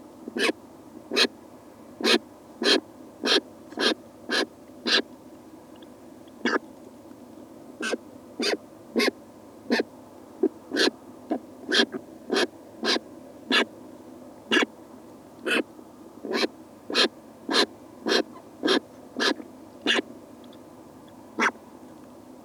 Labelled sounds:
Snow Petrel (Pagodroma nivea)
- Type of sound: call